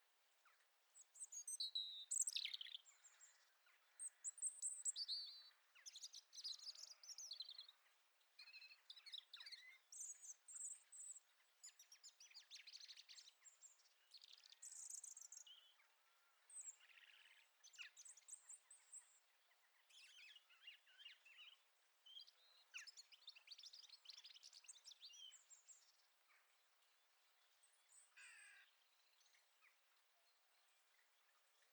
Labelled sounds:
European Robin (Erithacus rubecula)